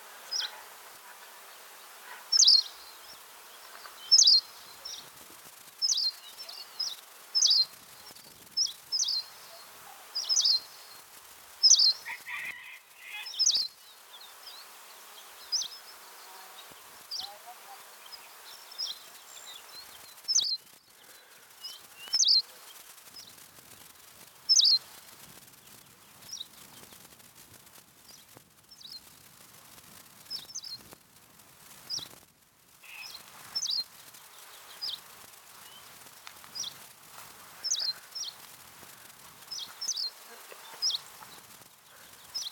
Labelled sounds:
Berthelot's Pipit (Anthus berthelotii)